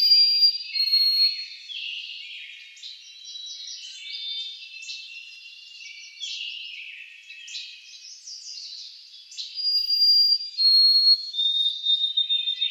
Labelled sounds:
White-throated Sparrow (Zonotrichia albicollis)
- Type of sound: song